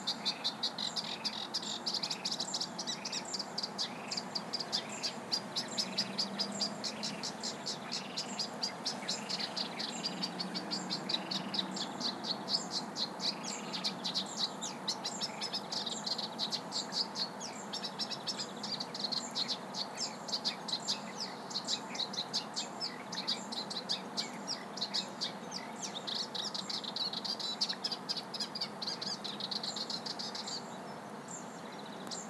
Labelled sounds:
Eurasian Reed Warbler (Acrocephalus scirpaceus)
- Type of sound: song